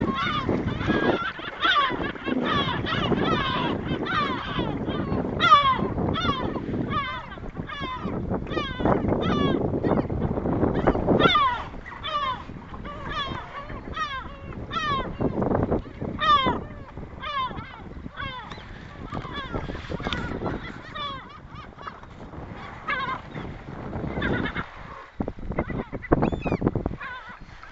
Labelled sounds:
Caspian Gull (Larus cachinnans)
- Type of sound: call, song
- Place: Yurinskiy rayon, Mari El Republic, Russian Federation
- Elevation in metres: 60
- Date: 2013-06-16 07:30